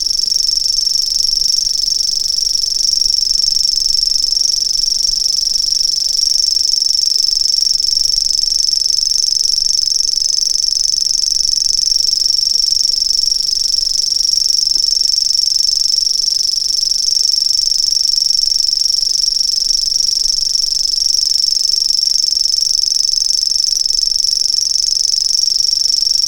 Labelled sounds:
Common Grasshopper Warbler (Locustella naevia)
- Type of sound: song